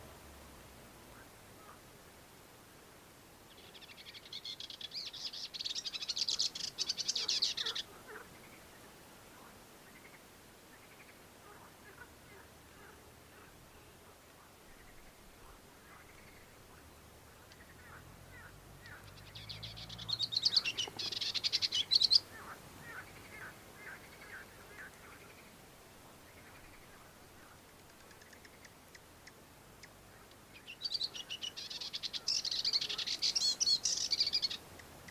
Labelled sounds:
Sykes's Warbler (Iduna rama)
- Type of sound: song